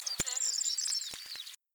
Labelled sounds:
Corn Bunting (Emberiza calandra)
- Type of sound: song
- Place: Lange Lacke, Austria
- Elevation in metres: 120
- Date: 2011-04-03 10:50
- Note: first Remembird recording